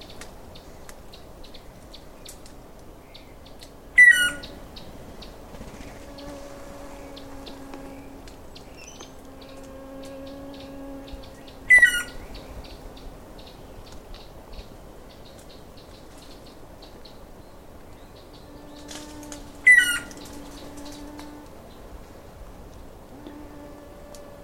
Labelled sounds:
Red-and-white Antpitta (Grallaria erythroleuca)
- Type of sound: call